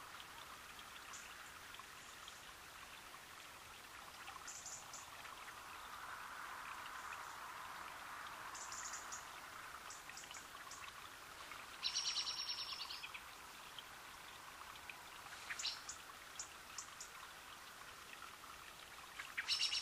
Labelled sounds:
Common Blackbird (Turdus merula)